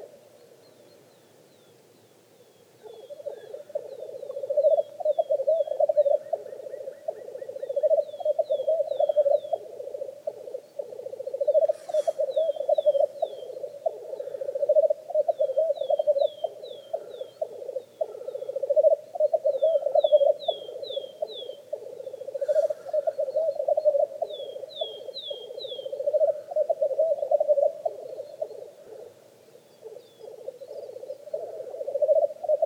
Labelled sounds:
Black Grouse (Lyrurus tetrix)
- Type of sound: song